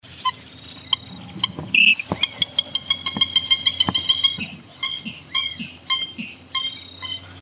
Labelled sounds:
Purple Gallinule (Porphyrio martinica)
- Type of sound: alarm call
- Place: Tanquã, Rio Piracicaba, Piracicaba, São Paulo, Brazil
- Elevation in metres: 460
- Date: 2013-09-13 06:30